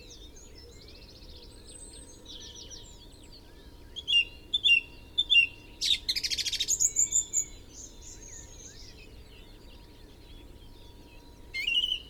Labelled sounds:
Song Thrush (Turdus philomelos)
- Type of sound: song